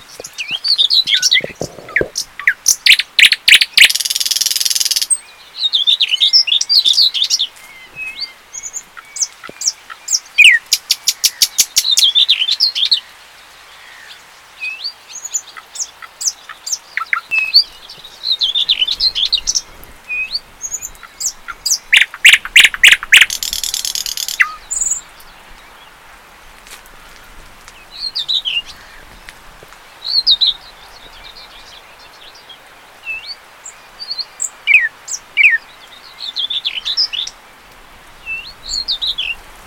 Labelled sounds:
Common Whitethroat (Curruca communis)
- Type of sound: song